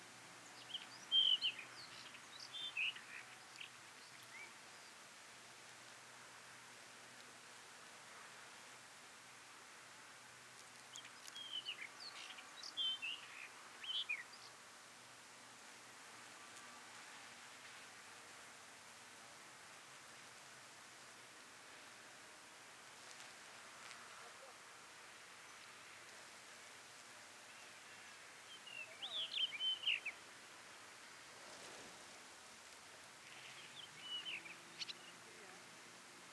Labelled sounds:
Blue Rock Thrush (Monticola solitarius)
- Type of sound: nocturnal flight call, song
- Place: Port-Vendres, Pyrénées-Orientales, Occitanie, France
- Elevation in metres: 50
- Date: 2018-05-20 02:00